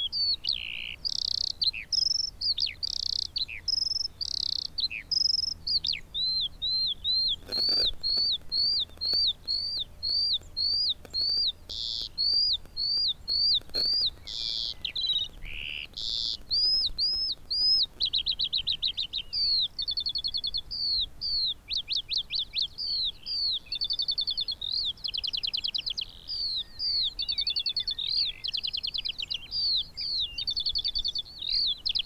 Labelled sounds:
Eurasian Skylark (Alauda arvensis)
- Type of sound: song